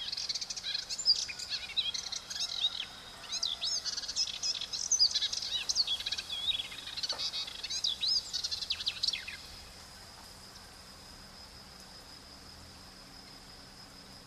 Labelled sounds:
Melodious Warbler (Hippolais polyglotta)
- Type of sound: song